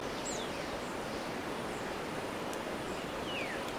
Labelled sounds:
Chestnut-winged Starling (Onychognathus fulgidus)
- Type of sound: call
- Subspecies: hartlaubii
- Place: Palmci estate, Boubo, Sud-Bandama, Ivory Coast
- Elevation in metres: 100
- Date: 2016-09-16 11:00
- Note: Two types of calls, at beginning and end of recording, from a couple on top of a bare tree, on the verge of a river with rapids. Around is a degraded forest mixed with various plantations